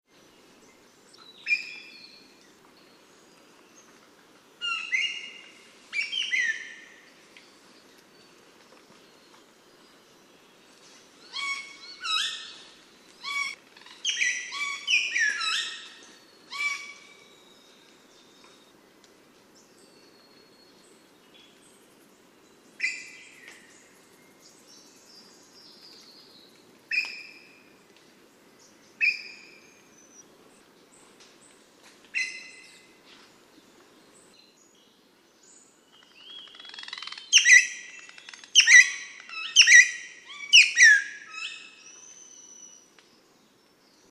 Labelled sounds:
Belford's Melidectes (Melidectes belfordi)
- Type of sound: call
- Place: Baliem Valley, Papua, Indonesia
- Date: 2009-07-19